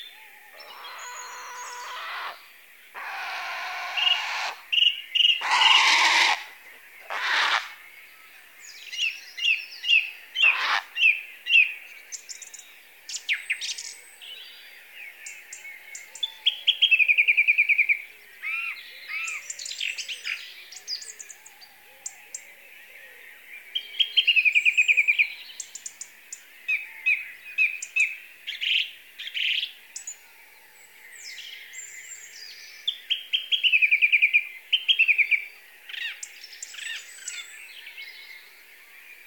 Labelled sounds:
Song Thrush (Turdus philomelos)
- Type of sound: song